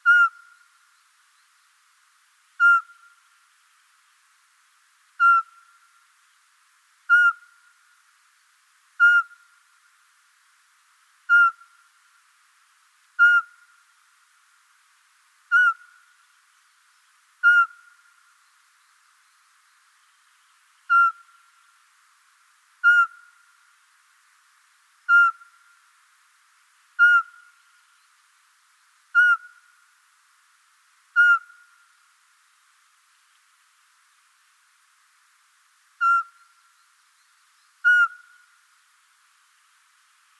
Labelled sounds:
Eurasian Pygmy Owl (Glaucidium passerinum)
- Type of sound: song